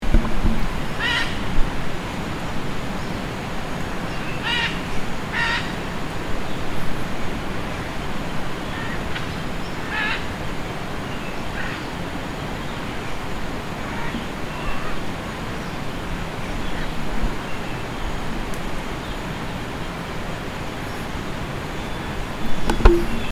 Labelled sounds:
Military Macaw (Ara militaris)
- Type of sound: song
- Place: Liborina, Antioquia, Colombia
- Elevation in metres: 440
- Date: 2017-06-20 11:30
- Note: Flock seen and heard in canopy of dry forest (interior) in Cauca river. Recording distance was 15 meters